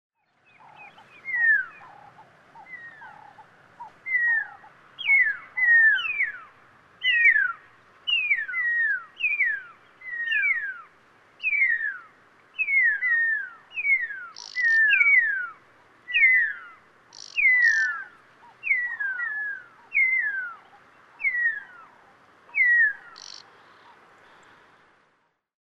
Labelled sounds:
Pearl-spotted Owlet (Glaucidium perlatum)
- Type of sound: song
- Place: Hohenstein Lodge, Namibia
- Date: 2016-11-09 17:30